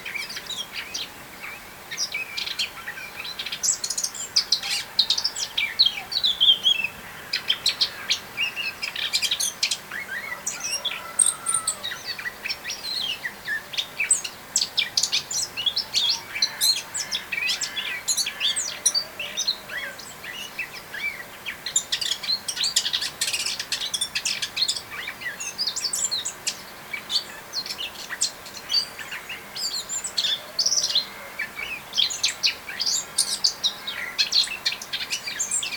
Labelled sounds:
Eurasian Blackcap (Sylvia atricapilla)